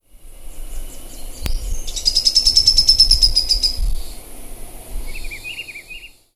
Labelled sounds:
Buff-fronted Foliage-gleaner (Dendroma rufa)
- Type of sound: song
- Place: Salseiro, Vidal Ramos, Santa Catarina, Brazil
- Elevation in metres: 450
- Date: 2010-12-20 09:47